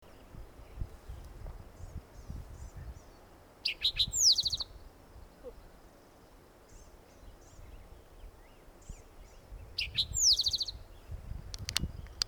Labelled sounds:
Spotted Towhee (Pipilo maculatus)
- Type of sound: song
- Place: Horsetooth Mountain Park, Larimer County, Colorado, United States
- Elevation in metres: 1800
- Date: 2015-05-17 08:15
- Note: Singing near Horsetooth Rock Trail